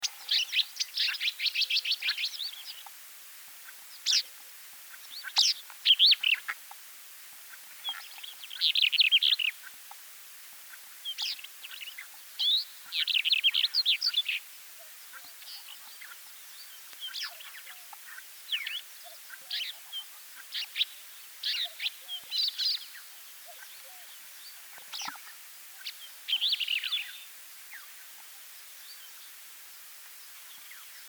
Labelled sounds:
Pied Wheatear (Oenanthe pleschanka)
- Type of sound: song
- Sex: male
- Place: Khustain Nuruu National Park, Argalant, Töv, Mongolia
- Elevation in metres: 1600
- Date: 2017-06-05 05:26
- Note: Song flight from the top of a birch on a steep, rocky slope